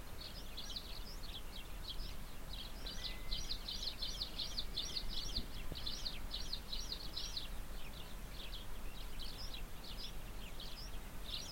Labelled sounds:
Spanish Sparrow (Passer hispaniolensis)
- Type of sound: song